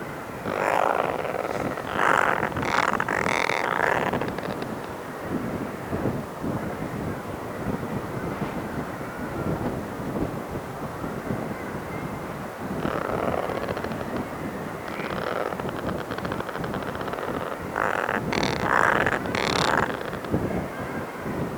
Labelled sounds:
Razorbill (Alca torda)
- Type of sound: call, song
- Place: Westfjords Region, Iceland
- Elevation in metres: 140
- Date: 2018-07-19 22:00